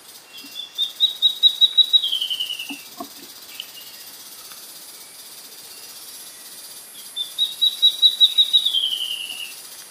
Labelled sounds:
Rufous-faced Antbird (Myrmelastes rufifacies)
- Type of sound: song
- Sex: male
- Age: adult
- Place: Sinop, Cascalheiras - Mato Grosso, Brazil
- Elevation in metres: 340
- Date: 2022-09-18 17:07
- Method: in the hand